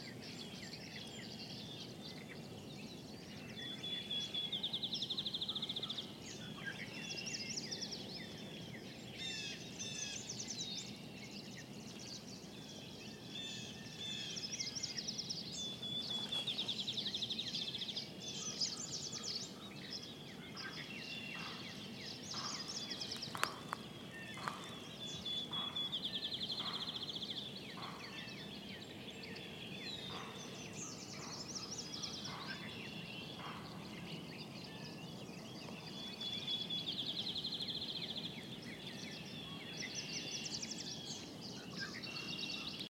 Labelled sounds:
Field Sparrow (Spizella pusilla)
- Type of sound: song